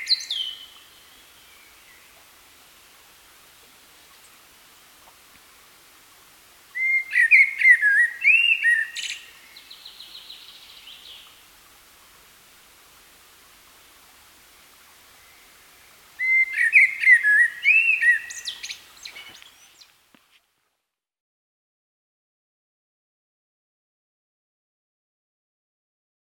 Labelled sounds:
Common Blackbird (Turdus merula)
- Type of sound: song